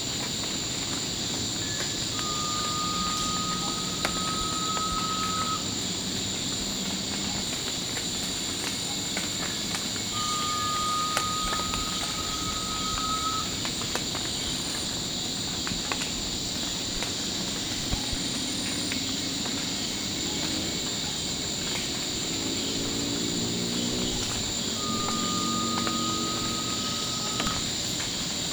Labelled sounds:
Black-crowned Pitta (Erythropitta ussheri)
- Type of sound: song
- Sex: male
- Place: Rainforest Discovery Center, Sepilok, Sabah, Borneo, Malaysia
- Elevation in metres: 20
- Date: 2023-07-04 17:09